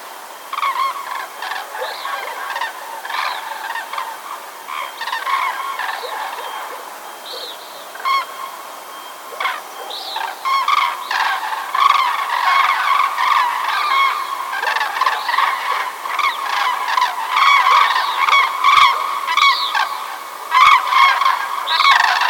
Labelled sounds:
Common Crane (Grus grus)
- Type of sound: nocturnal flight call